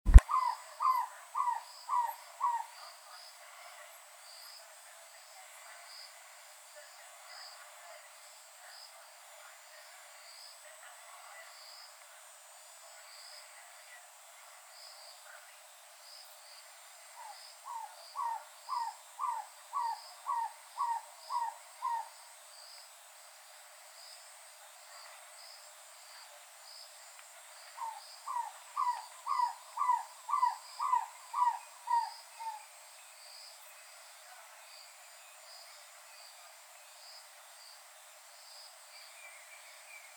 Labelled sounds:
African Barred Owlet (Glaucidium capense)
- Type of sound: call
- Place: Hoedspruit, Mopani, Limpopo, South Africa
- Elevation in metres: 500
- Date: 2017-03-07 19:00
- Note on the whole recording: People talking in background